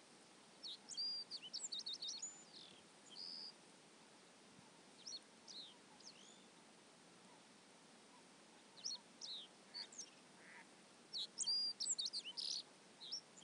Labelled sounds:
Common Reed Bunting (Emberiza schoeniclus)
- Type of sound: song